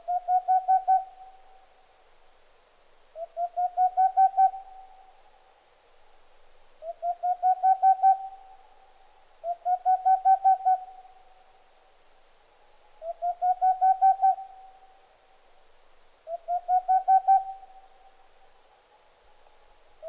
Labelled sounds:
Boreal Owl (Aegolius funereus)
- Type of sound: song